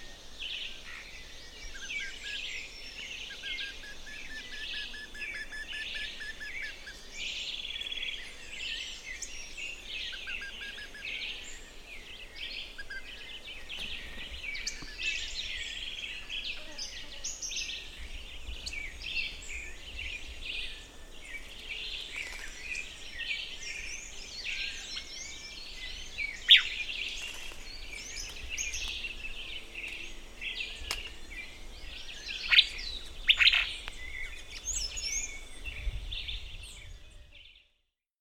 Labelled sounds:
Olivaceous Elaenia (Elaenia mesoleuca)
- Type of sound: song